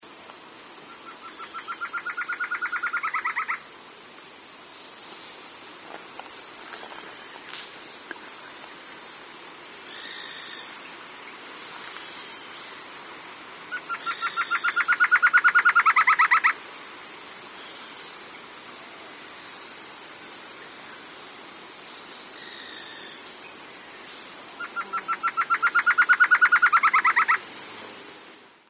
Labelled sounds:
Amazonian Antshrike (Thamnophilus amazonicus)
- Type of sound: song
- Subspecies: divaricatus
- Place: Serra do Navio, AP, Brazil
- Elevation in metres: 125
- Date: 2000-11-30 10:04
- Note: Secondary terra firme forest. Male